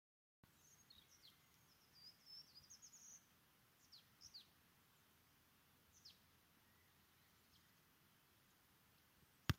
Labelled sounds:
Marsh Tit (Poecile palustris)
- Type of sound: call
- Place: Chiusi della Verna (near Sarna), Provincia di Arezzo, Toscana, Italy
- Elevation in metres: 600
- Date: 2021-02-22 15:00